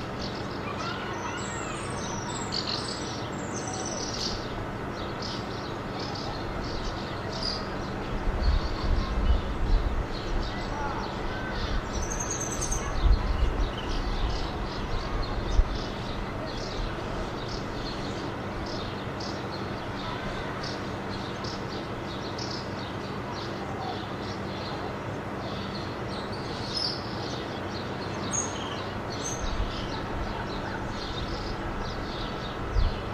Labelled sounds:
Little Swift (Apus affinis)
- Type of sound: flight call